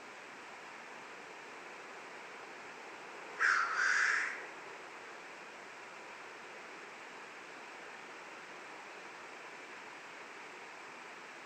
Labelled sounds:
Black Grouse (Lyrurus tetrix)
- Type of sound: song